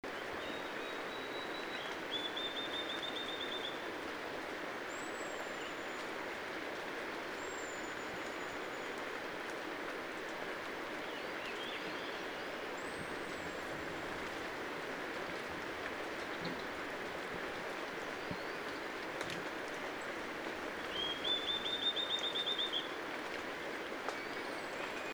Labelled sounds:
Barred Becard (Pachyramphus versicolor)
- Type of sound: song
- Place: Bosque Paja Blanca, Chotas, Cajamarca, Peru
- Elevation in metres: 3000
- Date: 2008-07-08 7:34